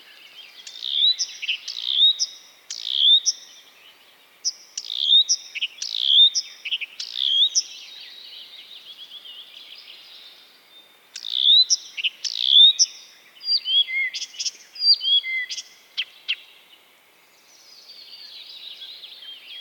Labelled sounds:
Blyth's Reed Warbler (Acrocephalus dumetorum)
- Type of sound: song